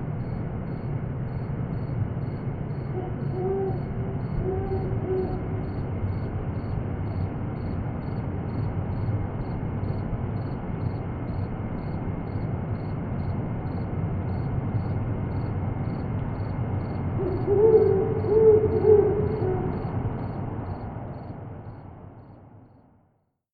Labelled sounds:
Great Horned Owl (Bubo virginianus)
- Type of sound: song